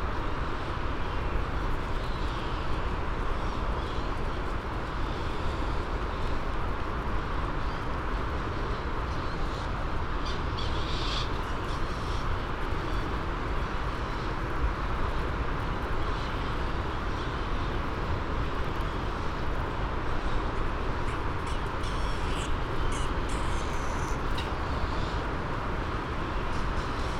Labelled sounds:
Bonin Petrel (Pterodroma hypoleuca)